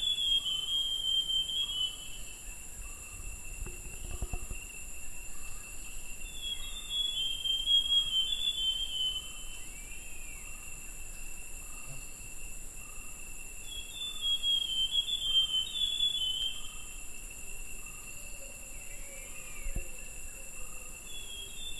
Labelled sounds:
Forest Scrub Robin (Cercotrichas leucosticta)
- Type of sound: song